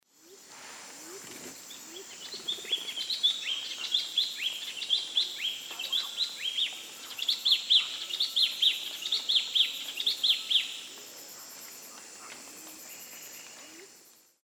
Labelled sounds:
Black-browed Triller (Lalage atrovirens)
- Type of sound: song
- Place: Frieda River Plains, East Sepik Province, Papua New Guinea
- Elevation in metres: 50
- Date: 2009-10-18 07:45